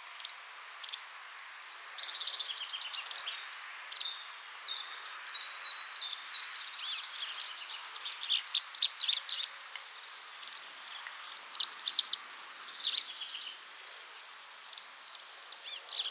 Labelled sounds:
White Wagtail (Motacilla alba)